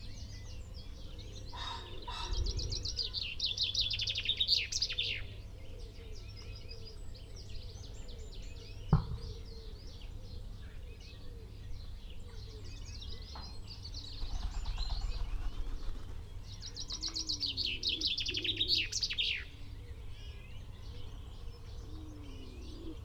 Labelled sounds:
Common Chaffinch (Fringilla coelebs)
- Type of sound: song